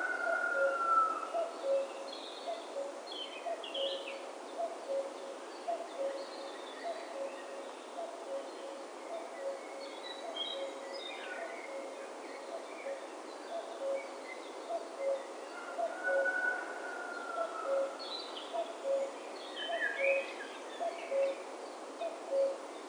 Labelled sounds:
Common Cuckoo (Cuculus canorus)
- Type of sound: song